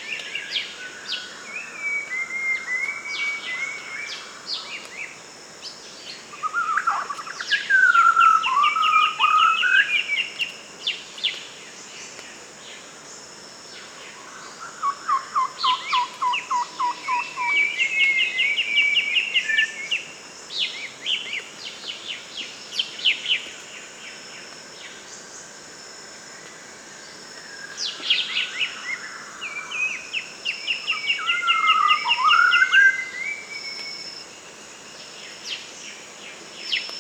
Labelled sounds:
White-crowned Shama (Copsychus stricklandii)
- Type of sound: song